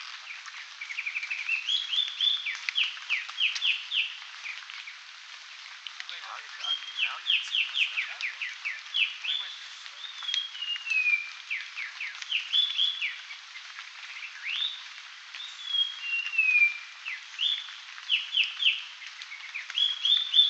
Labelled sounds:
Moustached Babbler (Malacopteron magnirostre)
- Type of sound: call, song
- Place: Riau Archipelago (coordinates not specific), Indonesia
- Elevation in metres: 10
- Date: 2019-06-18 07:41